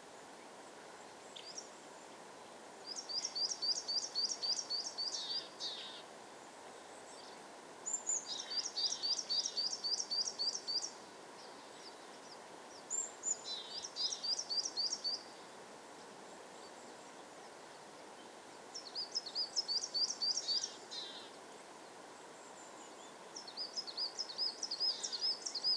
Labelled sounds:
Coal Tit (Periparus ater)